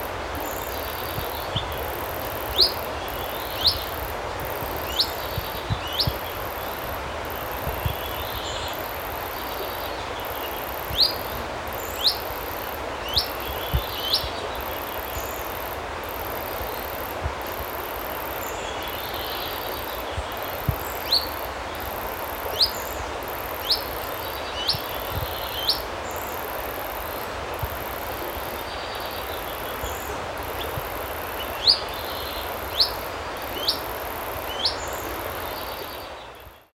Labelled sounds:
Yellow-olive Flatbill (Tolmomyias sulphurescens)
- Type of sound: song